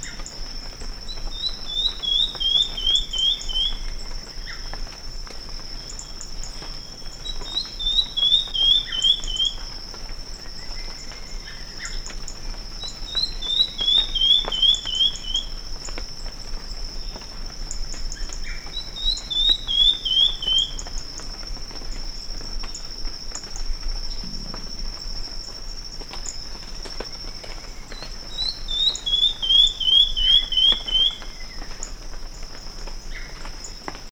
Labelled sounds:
Dusky Leaftosser (Sclerurus obscurior)
- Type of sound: song